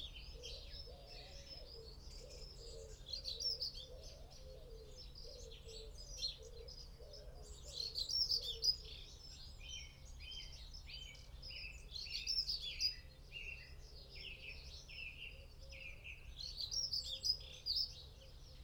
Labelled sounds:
Dunnock (Prunella modularis)
- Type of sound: song